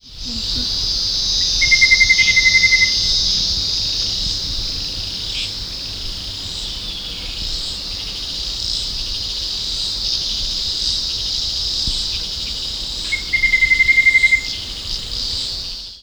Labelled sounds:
Golden Babbler (Cyanoderma chrysaeum)
- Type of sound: song
- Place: KM37.5 Jeep Track, Doi Inthanon National Park, Thailand
- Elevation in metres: 1700
- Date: 1991-03-20